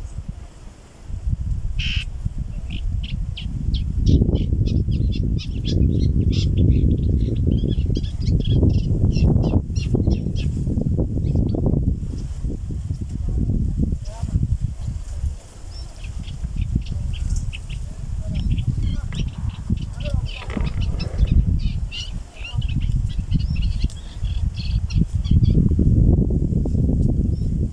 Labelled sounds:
Eurasian Reed Warbler (Acrocephalus scirpaceus)